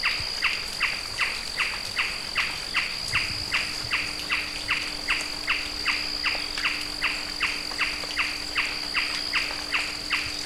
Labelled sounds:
Long-tailed Tapaculo (Scytalopus micropterus)
- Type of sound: song